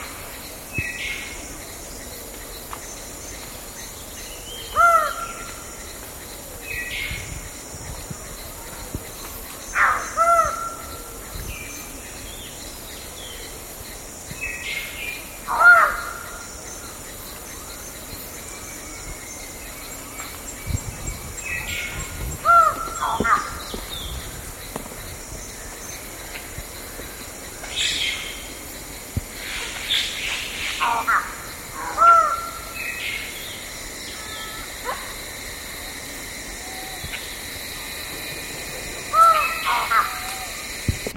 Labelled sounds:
Twelve-wired Bird-of-paradise (Seleucidis melanoleucus)
- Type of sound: song